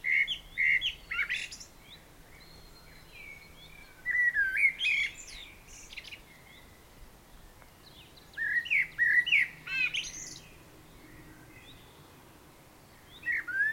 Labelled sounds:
Common Blackbird (Turdus merula)
- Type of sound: song